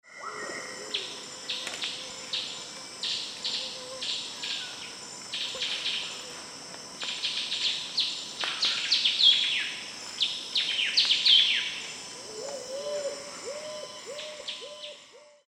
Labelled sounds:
Golden Cuckooshrike (Campochaera sloetii)
- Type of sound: call
- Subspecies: sloetii
- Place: Nekiei, Wario River, East Sepik Province, Papua New Guinea
- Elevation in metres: 65
- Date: 2011-02-26 11:10